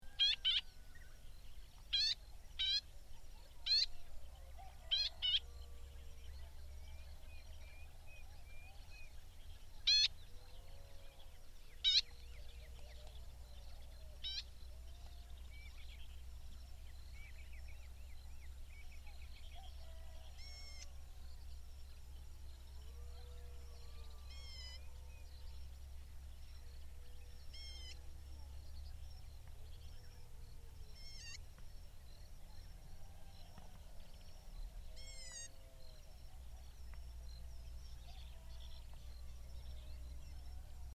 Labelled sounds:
Grey-backed Camaroptera (Camaroptera brevicaudata)
- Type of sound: call
- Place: Bugisi, Shinyanga region, Tanzania
- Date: 2008-03-16